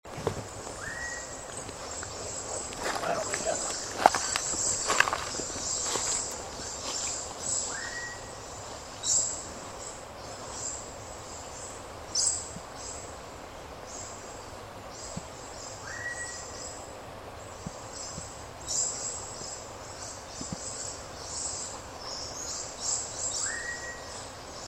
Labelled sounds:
Black Pitohui (Melanorectes nigrescens)
- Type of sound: call
- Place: Rondon Ridge, Mount Hagen, Dei District, Western Highlands Province, Papua New Guinea
- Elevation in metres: 1600
- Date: 2014-04-19 10:30